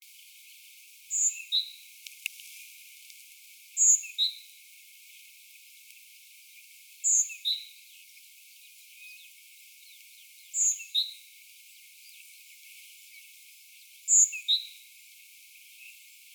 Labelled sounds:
Great Tit (Parus major)
- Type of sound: call
- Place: Cheboksary, gorod Cheboksary, Chuvash Republic, Russian Federation
- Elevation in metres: 140
- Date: 2014-03-27 10:00